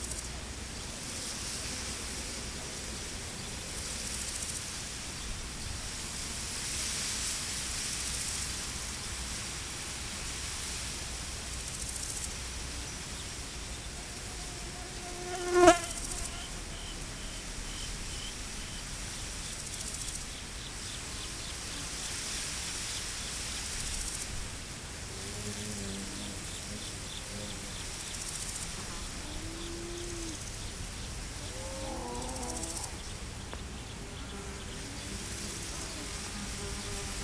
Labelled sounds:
Chrysochraon dispar
- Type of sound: calling song